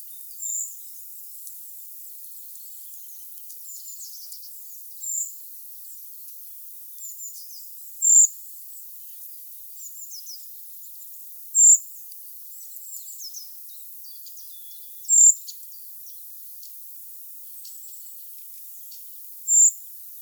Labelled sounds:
Eurasian Treecreeper (Certhia familiaris)
- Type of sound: call
- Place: Wanderweg (near Tharandt), Sachsen, Germany
- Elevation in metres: 280
- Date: 2023-04-12 13:00